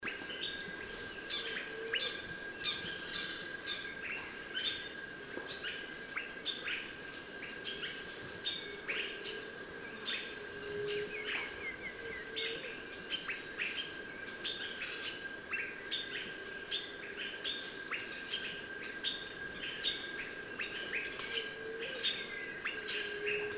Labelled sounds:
Ochre-bellied Flycatcher (Mionectes oleagineus)
- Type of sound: call, song
- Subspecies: assimilis
- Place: Paval, Chiapas, Mexico
- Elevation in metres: 700
- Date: 2015-03-28 15:03
- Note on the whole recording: display sounds